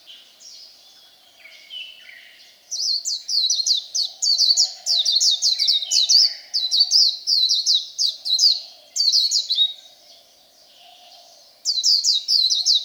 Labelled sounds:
Swinhoe's White-eye (Zosterops simplex)